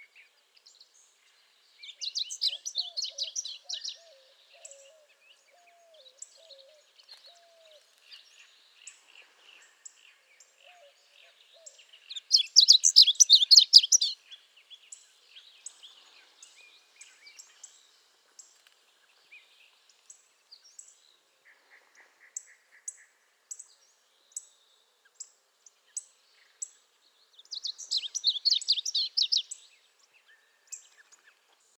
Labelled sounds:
Varied Bunting (Passerina versicolor)
- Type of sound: song